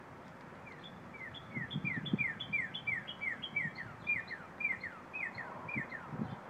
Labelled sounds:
Northern Cardinal (Cardinalis cardinalis)
- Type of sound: call, song
- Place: Falmouth, Barnstable, Massachusetts, United States
- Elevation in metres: 10
- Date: 2013-05-01 10:00